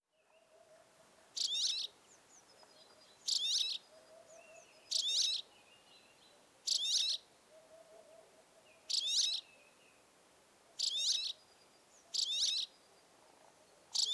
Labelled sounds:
Rock Sparrow (Petronia petronia)
- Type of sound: call, song
- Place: Los Arribes (near Pereña de la Ribera), Salamanca, Castile and León, Spain
- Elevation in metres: 700
- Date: 2023-03-25 8:00